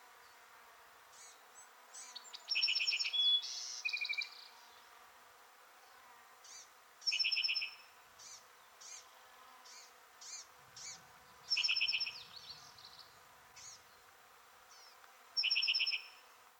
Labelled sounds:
Bewick's Wren (Thryomanes bewickii)
- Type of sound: song